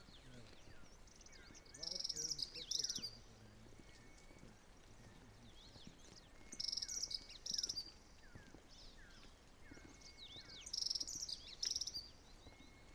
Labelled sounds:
Rufous-breasted Accentor (Prunella strophiata)
- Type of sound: song